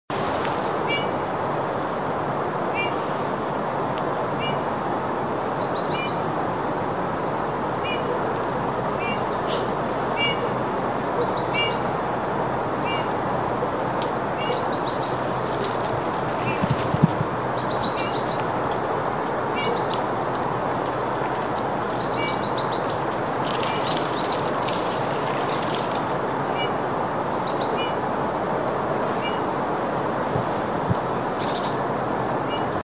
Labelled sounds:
Eurasian Bullfinch (Pyrrhula pyrrhula)
- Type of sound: call
- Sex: female
- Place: Biryulevo Vostochnoye (near Moskva), Moskva, Moscow, Russian Federation
- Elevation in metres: 150
- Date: 2018-11-10 12:00
- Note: A female was calling while feeding in maple ash tree